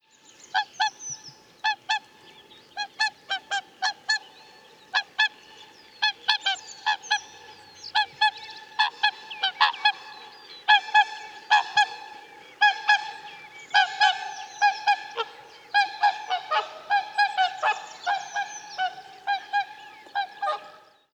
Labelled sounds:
Whooper Swan (Cygnus cygnus)
- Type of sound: flight call
- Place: Tullgarn, Hölö, Södermanland, Sweden
- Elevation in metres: 0
- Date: 2020-05-02 07:43
- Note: Recorded: General observations: Pasture with belts of reed, close to the sea. Six Whooper Swans are flying while calling. Other distinguishable species: Sound classification and rendering: Svensson, Mullarney and Zetterström, 2009, Collins Bird Guide, Second Edition, HarperCollinsPublishers Recording equipment: Dodotronic Hi-sound Stereo AOL Parabolic Microphone, Olympus LS-P4 Recorder